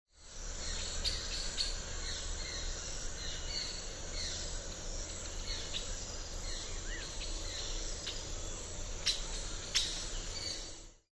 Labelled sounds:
Black-necked Weaver (Ploceus nigricollis)
- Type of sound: call
- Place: Mabira forest, Uganda
- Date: 2022-06-13 09:30